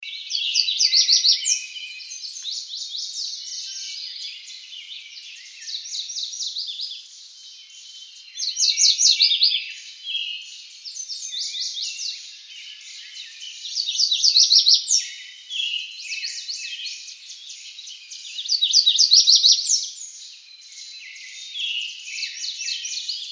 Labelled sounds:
American Yellow Warbler (Setophaga aestiva)
- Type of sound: song
- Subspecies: amnicola
- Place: Beatton Provincial Park, British Columbia, Canada
- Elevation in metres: 700
- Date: 2014-06-18 03:31